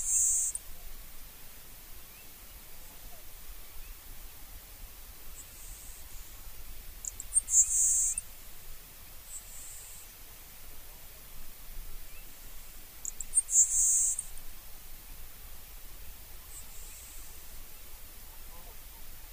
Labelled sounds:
LeConte's Sparrow (Ammospiza leconteii)
- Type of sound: song